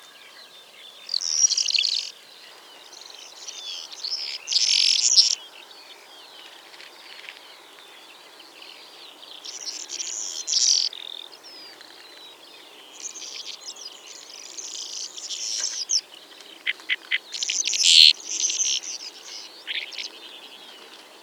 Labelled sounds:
Calandra Lark (Melanocorypha calandra)
- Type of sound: call, flight call, song
- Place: Saint-Martin-de-Crau, Bouches-du-Rhône, Provence-Alpes-Côte d'Azur, France
- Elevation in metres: 20
- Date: 2018-04-14 08:00